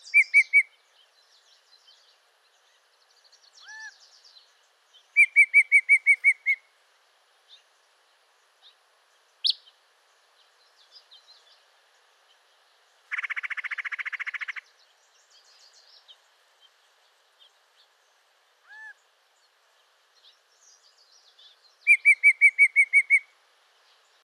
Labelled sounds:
Yellow-breasted Chat (Icteria virens)
- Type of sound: song